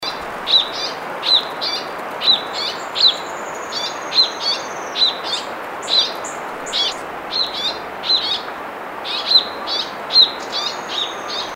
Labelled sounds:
White-tailed Nuthatch (Sitta himalayensis)
- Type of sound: call
- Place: Tashigang, Trashigang, Bhutan
- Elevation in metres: 800
- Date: 2012-11-19 10:30